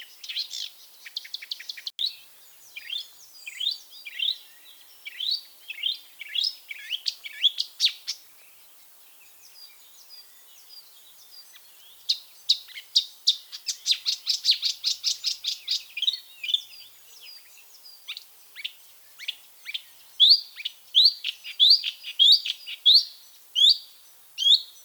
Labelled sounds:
Marsh Warbler (Acrocephalus palustris)